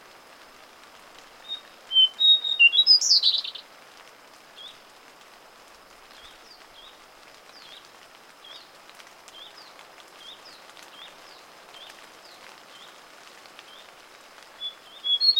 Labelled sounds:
Lesser Shortwing (Brachypteryx leucophris)
- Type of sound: song